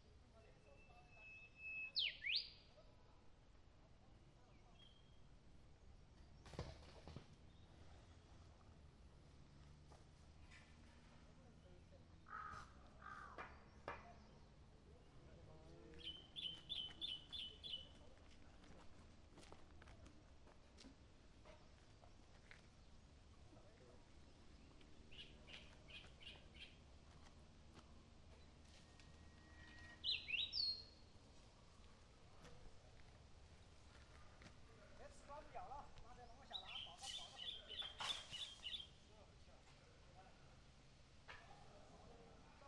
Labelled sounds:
Zappey's Flycatcher (Cyanoptila cumatilis)
- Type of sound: song